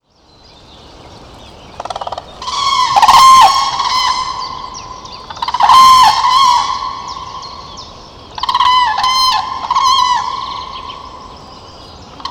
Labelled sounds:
Common Crane (Grus grus)
- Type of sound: call
- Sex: female, male
- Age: adult
- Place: Gmina Stromiec, Powiat białobrzeski, mazowieckie, Poland
- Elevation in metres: 110
- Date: 2020-04-30 09:00
- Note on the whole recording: At the edge of the alder forest by the wet meadows complex. A pair of birds taking off